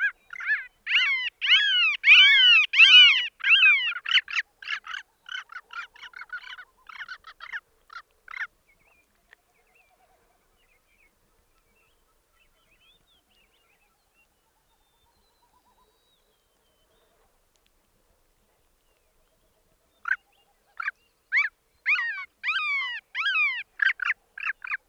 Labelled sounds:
Long-tailed Jaeger (Stercorarius longicaudus)
- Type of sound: call